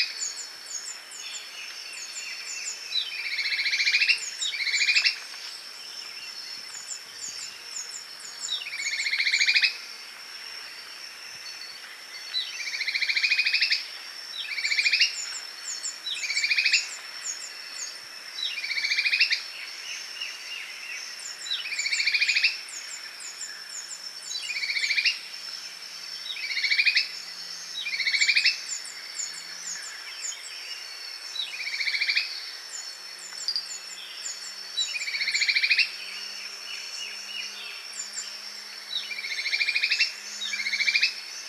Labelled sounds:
White-throated Spadebill (Platyrinchus mystaceus)
- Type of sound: song